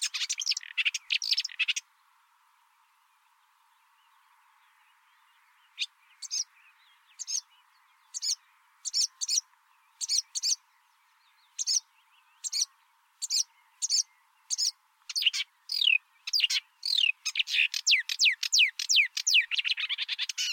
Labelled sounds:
Marsh Warbler (Acrocephalus palustris)
- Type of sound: song